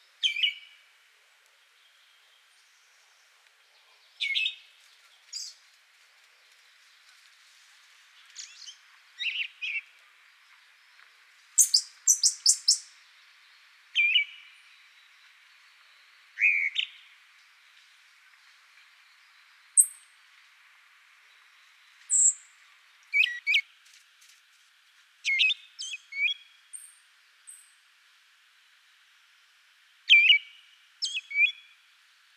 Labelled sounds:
Eyebrowed Thrush (Turdus obscurus)
- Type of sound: song